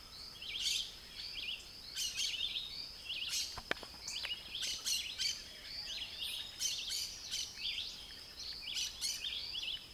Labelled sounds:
Yellow-chevroned Parakeet (Brotogeris chiriri)
- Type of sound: song
- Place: Porto Franco, Maranhão Ecopousada Brasil, Brazil
- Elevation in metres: 280
- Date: 2022-12-01 5:56